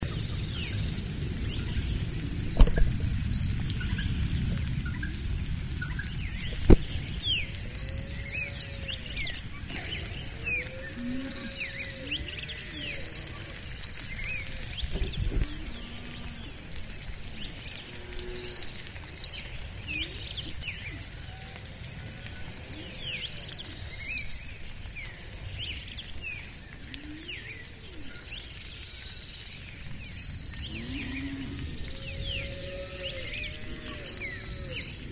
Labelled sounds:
Plain Inezia (Inezia inornata)
- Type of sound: song
- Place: Palma Chueca, Rivadavia, Salta, Argentina
- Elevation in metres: 200
- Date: 2011-01-18 06:00